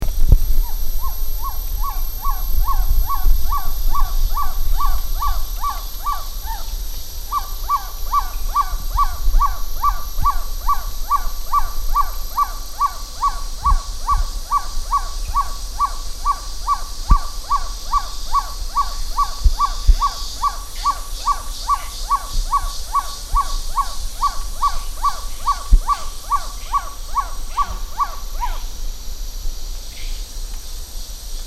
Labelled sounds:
Green-backed Trogon (Trogon viridis)
- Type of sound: song
- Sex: male
- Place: Estação de Pesquisa do Canguçu - Pium - Tocantins State, Brazil
- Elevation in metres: 180
- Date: 2009-11-06 11:30